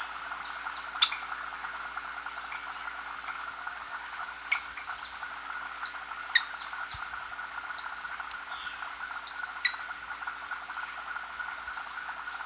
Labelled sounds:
Pinto's Spinetail (Synallaxis infuscata)